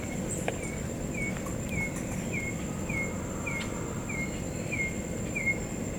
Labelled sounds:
Stripe-breasted Wren (Cantorchilus thoracicus)
- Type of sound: call
- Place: Punta Uva, Limón, Costa Rica
- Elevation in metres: 10
- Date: 2017-02-07 07:30
- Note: Unknown song or call. Heard in secondary forest near Punta Uva (SE Costa Rica; caribbean coast). Thank you very much for some help in advance